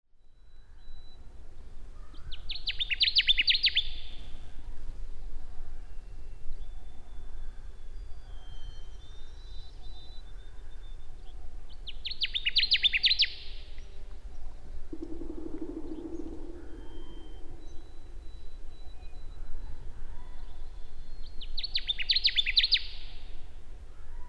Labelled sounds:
Connecticut Warbler (Oporornis agilis)
- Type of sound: song
- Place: Sax-Zim Bog, St. Louis Co., Minnesota, United States
- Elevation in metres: 400
- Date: 2021-06-18 05:41